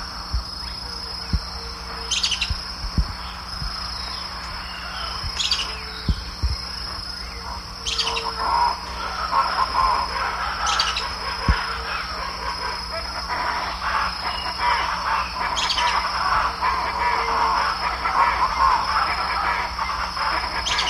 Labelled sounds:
Chaco Chachalaca (Ortalis canicollis)
- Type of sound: song